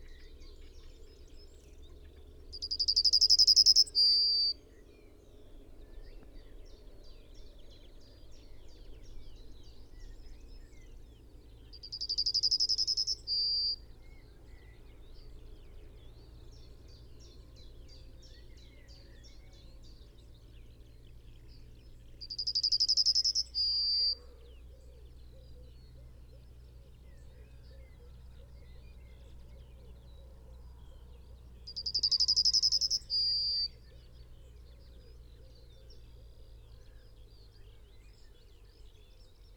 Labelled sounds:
Yellowhammer (Emberiza citrinella)
- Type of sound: song